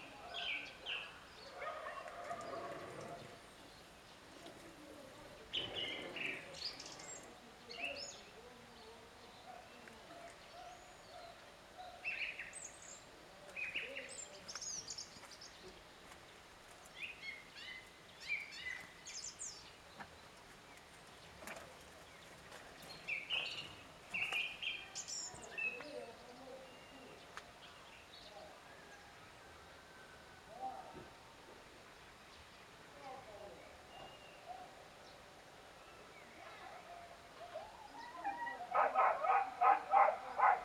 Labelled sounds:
Song Thrush (Turdus philomelos)
- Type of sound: song